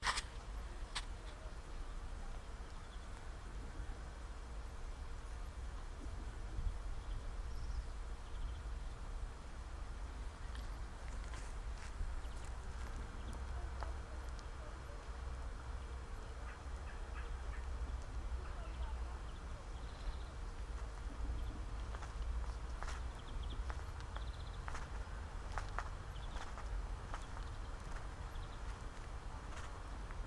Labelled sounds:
European Greenfinch (Chloris chloris)
- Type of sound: song
- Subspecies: chloris
- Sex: male
- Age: adult
- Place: Gmina Kęty (near Kęty), Powiat oświęcimski, Małopolskie, Poland
- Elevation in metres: 280
- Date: 2022-02-15 13:50
- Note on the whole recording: singing from Larix trees in a garden